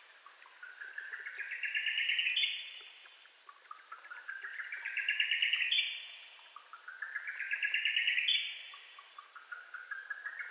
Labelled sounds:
Buff-collared Nightjar (Antrostomus ridgwayi)
- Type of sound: song